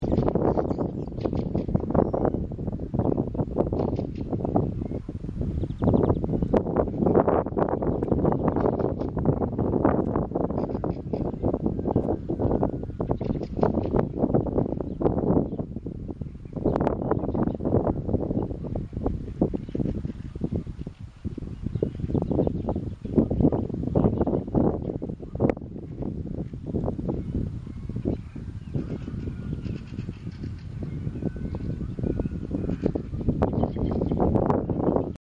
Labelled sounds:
Fieldfare (Turdus pilaris)
- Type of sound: song
- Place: Toky, Pidvolochys'kyi district, Ternopil's'ka oblast, Ukraine
- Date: 2017-04-18 10:33